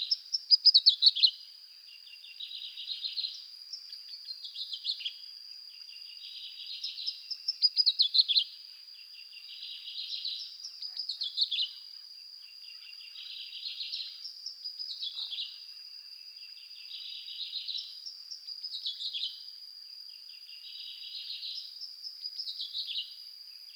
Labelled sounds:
Two-banded Warbler (Myiothlypis bivittata)